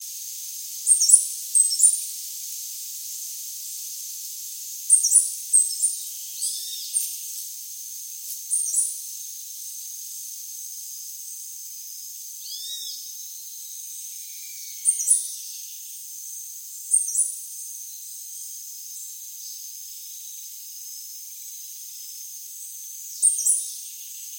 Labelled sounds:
Bicolored Conebill (Conirostrum bicolor)
- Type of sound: song
- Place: La Poudrière, Cayenne, French Guiana
- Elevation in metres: 0
- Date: 2018-03-10 09:30